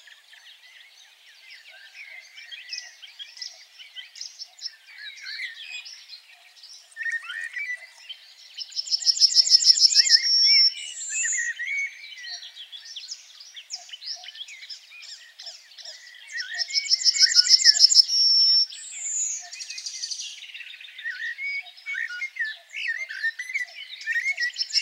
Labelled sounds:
Yellowhammer (Emberiza citrinella)
- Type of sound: song